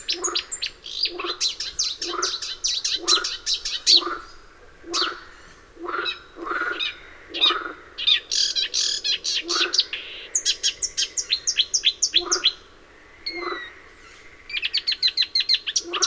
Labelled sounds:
Marsh Warbler (Acrocephalus palustris)
- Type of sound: song